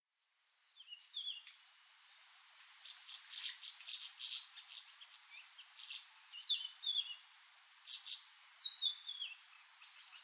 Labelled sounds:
Streaked Bulbul (Ixos malaccensis)
- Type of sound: call, subsong
- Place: Dairy Farm Nature Park, Singapore
- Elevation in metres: 50
- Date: 2021-11-26 09:00